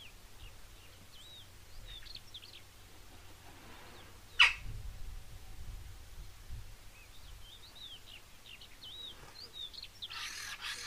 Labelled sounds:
Lesser Kestrel (Falco naumanni)